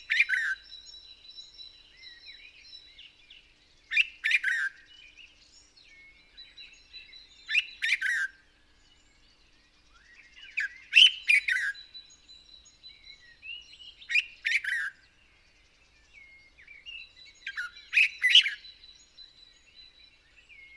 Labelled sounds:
White-spectacled Bulbul (Pycnonotus xanthopygos)
- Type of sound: song